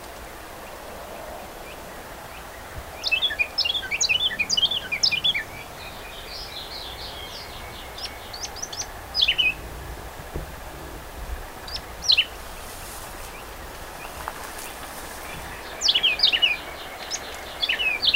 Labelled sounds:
Carolina Wren (Thryothorus ludovicianus)